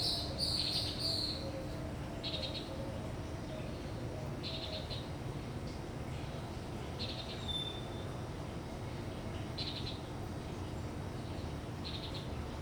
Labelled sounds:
Antillean Nighthawk (Chordeiles gundlachii)
- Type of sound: call